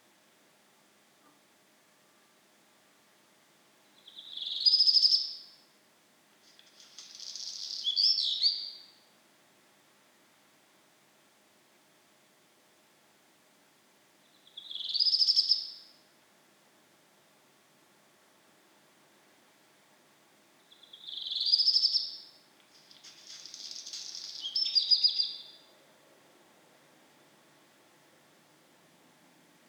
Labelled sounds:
Black Redstart (Phoenicurus ochruros)
- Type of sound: song